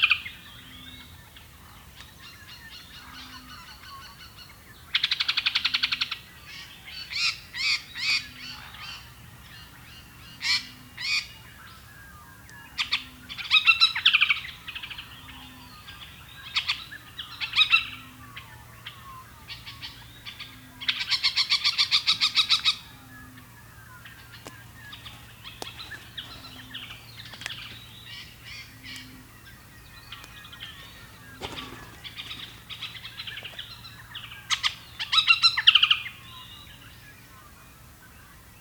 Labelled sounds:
Purple-gaped Honeyeater (Lichenostomus cratitius)